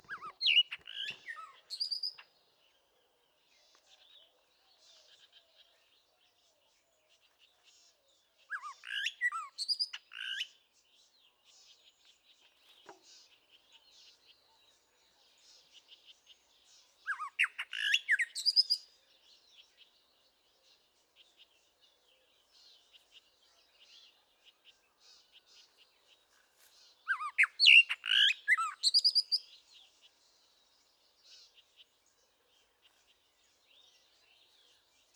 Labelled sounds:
Blue Mockingbird (Melanotis caerulescens)
- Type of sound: mimicry/imitation, song
- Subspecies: caerulescens
- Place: San Pablo Etla, San Pablo Etla, Oaxaca, Mexico
- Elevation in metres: 1700
- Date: 2021-04-13 07:30